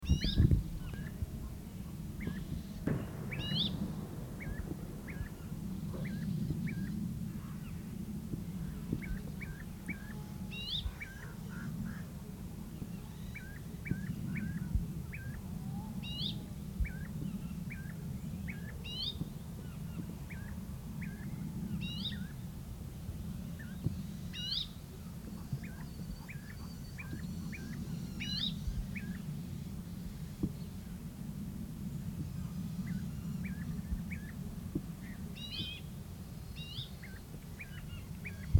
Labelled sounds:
Rock Sparrow (Petronia petronia)
- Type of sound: song
- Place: Sierra de Béjar (near Navalmoral de Béjar), Salamanca, Castile and León, Spain
- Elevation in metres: 800
- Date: 2022-07-25 10:00